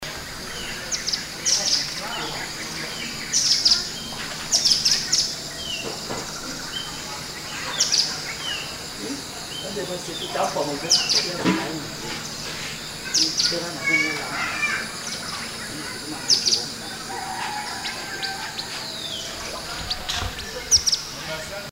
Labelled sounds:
Spotted Greenbul (Ixonotus guttatus)
- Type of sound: call
- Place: Campo Ma'an Reserve, Cameroon
- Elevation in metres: 100
- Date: 2012-03-26
- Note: small group of birds moving through the trees in the village